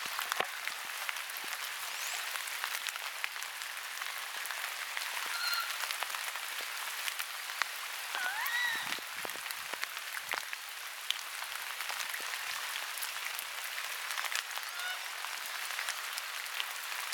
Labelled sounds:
Wood Duck (Aix sponsa)
- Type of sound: call
- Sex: female, male
- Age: adult
- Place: Saanich (near Victoria), Capital, British Columbia, Canada
- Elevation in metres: 50
- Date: 2023-10-02 17:30
- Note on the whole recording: Vocalizations from a unusually large number of about 50 individuals (roughly equal number of males and females) on Beckwith Pond. Steady rain for previous day seems to attracted a larger number to feed on the pond